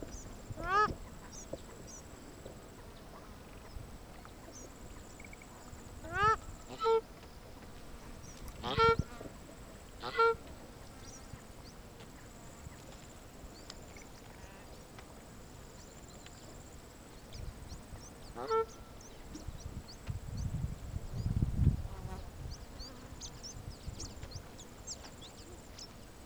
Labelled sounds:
South African Shelduck (Tadorna cana)
- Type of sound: call
- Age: adult
- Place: Kaalspruit dam, Leeuberg area, Bloemfontein, South Africa
- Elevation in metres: 1400
- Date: 2024-03-02 09:00